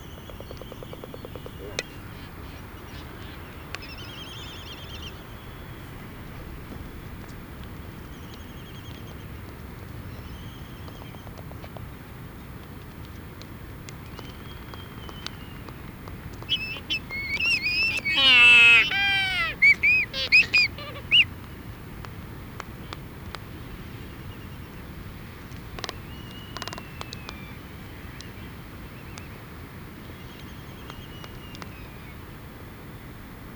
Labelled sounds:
Black-footed Albatross (Phoebastria nigripes)
- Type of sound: call